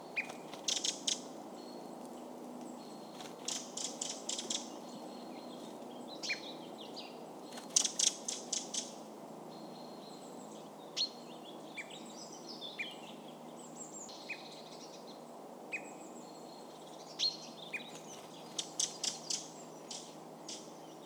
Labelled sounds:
Redwing (Turdus iliacus)
- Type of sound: alarm call
- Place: Stora Tuvan, Umeå, Västerbottens län, Sweden
- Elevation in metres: 0
- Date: 2017-08-02 09:00